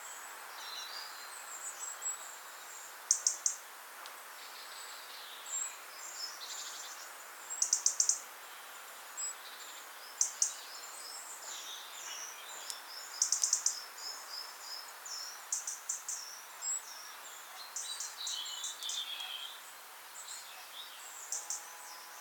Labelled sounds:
Common Firecrest (Regulus ignicapilla)
- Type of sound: call
- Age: adult
- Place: Arrondissement d'Arles (near Saint-Rémy-de-Provence), Bouches-du-Rhône, Provence-Alpes-Côte d'Azur, France
- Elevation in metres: 60
- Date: 2023-10-05 08:30